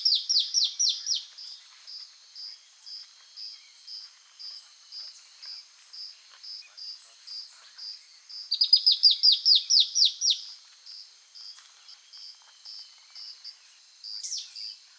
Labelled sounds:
Black-throated Antbird (Myrmophylax atrothorax)
- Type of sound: song